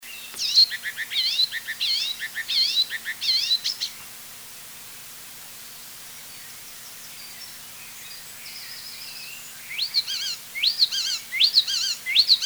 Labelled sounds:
Icterine Warbler (Hippolais icterina)
- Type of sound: song
- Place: Hallands Väderö, Sweden
- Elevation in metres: 5
- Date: 2016-05-19 18:00